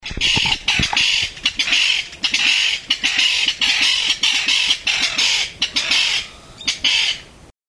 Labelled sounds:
Mangrove Rail (Rallus longirostris)
- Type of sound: call
- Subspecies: berryorum
- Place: Leon, Nicaragua
- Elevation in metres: 2
- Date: 2014-01-25 07:30
- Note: 2 birds responded to XC143342 play back, seen in a mangrove at the edge of a salt work complex. The birds responded as defending territory, they had red-orange legs and mandible. Photos taken. 0:08 seconds. Recording not modified